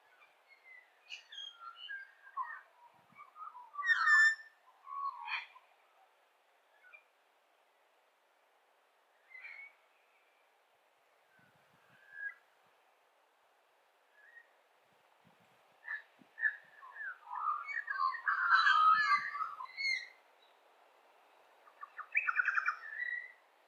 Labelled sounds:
Australian Magpie (Gymnorhina tibicen)
- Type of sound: song
- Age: adult
- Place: Willow Springs, South Australia, Australia
- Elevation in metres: 650
- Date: 2017-11-17 14:30